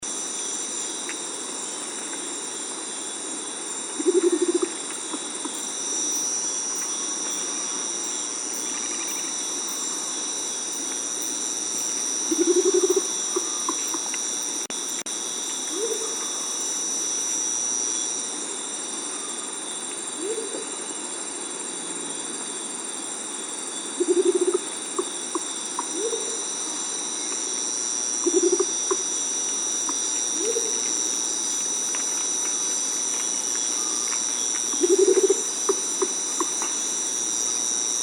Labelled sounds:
Amazonian Motmot (Momotus momota)
- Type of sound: flight call, song
- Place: Parque Nacional da Amazônia, Brazil
- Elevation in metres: 90
- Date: 2000-09-04 18:01
- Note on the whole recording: Rodovia Transamazônica - terra firme forest- natural song of bird seen in poor light and call on taking flight